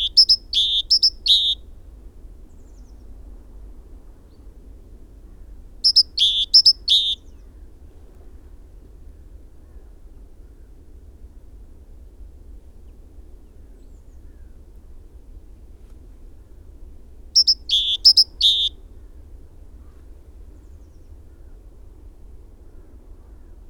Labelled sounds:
Great Tit (Parus major)
- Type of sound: song